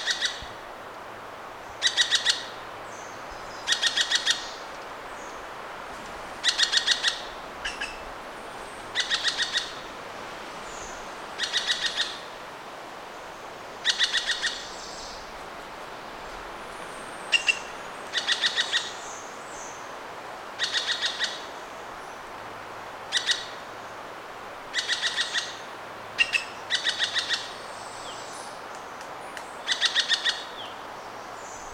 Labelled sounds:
Tufted Jay (Cyanocorax dickeyi)
- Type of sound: call